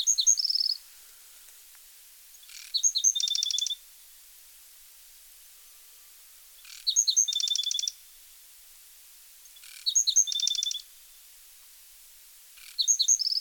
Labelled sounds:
Black-throated Sparrow (Amphispiza bilineata)
- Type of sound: song